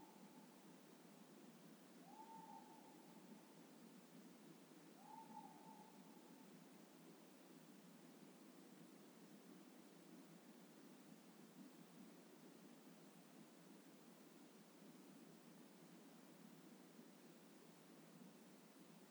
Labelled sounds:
Tawny Owl (Strix aluco)
- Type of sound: song